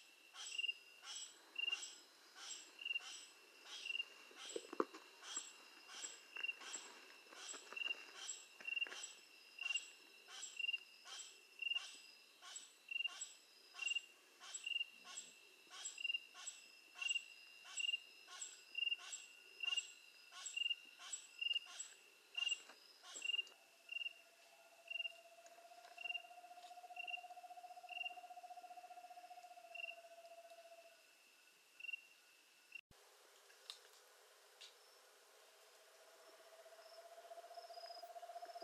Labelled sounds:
Middle American Screech Owl (Megascops guatemalae)